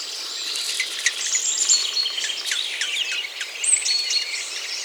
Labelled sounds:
Grey-headed Woodpecker (Picus canus)
- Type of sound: flight call
- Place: Włodawa (near Żłobek), włodawski, lubelskie, Poland
- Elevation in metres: 160
- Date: 2019-03-21 09:00